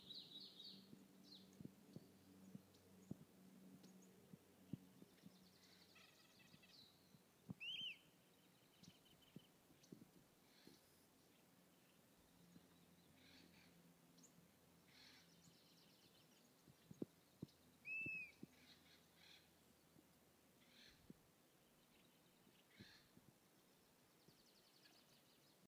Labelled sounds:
Dusky-capped Flycatcher (Myiarchus tuberculifer)
- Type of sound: call
- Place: Huachuca Canyon, Cochise County, Arizona, United States
- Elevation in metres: 1800
- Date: 2016-03-30 08:30